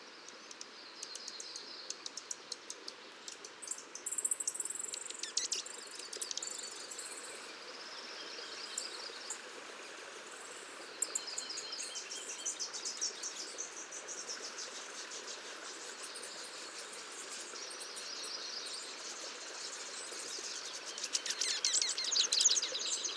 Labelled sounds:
Dark-eyed Junco (Junco hyemalis)
- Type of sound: call
- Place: John Prince Research Forest, Canada
- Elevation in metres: 750
- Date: 2022-05-17 06:00